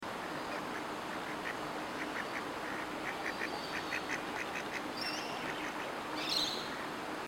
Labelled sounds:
Pacific Black Duck (Anas superciliosa)
- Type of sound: call
- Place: Coburg North, Victoria, Australia
- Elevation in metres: 50
- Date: 2016-07-31 14:00
- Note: A bird calling quietly on the water